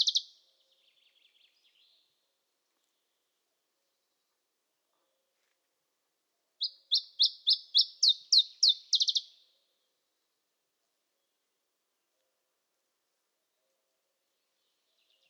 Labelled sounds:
Iberian Chiffchaff (Phylloscopus ibericus)
- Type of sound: song